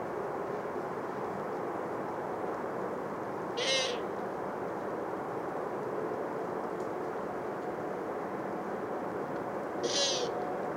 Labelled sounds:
Long-eared Owl (Asio otus)